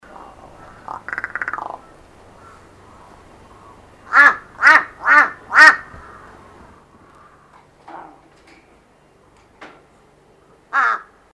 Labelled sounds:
Large-billed Crow (Corvus macrorhynchos)
- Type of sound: call
- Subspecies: tibetosinensis
- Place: Phobjika Valley, Wangdu Phodrang, Bhutan
- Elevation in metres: 2400
- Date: 2012-11-08 14:30
- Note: Making some great sounds. Possible split as Himalayan Crow